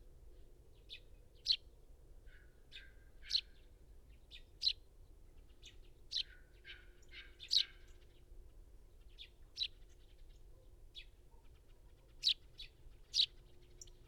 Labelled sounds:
Eurasian Tree Sparrow (Passer montanus)
- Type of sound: call